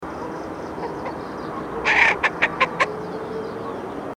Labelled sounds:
Red Shoveler (Spatula platalea)
- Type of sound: call
- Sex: male
- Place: Laguna Nimez, Calafate, Santa Cruz, Argentina., Argentina
- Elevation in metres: 180
- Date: 2020-01-12 09:00